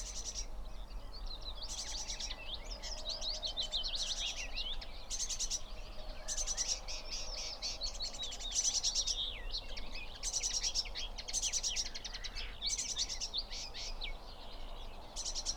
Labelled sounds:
Willow Warbler (Phylloscopus trochilus)
- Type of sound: song